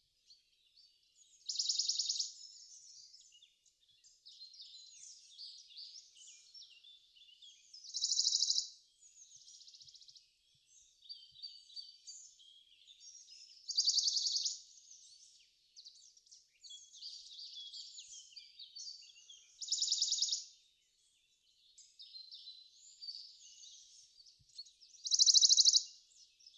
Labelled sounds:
Western Bonelli's Warbler (Phylloscopus bonelli)
- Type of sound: call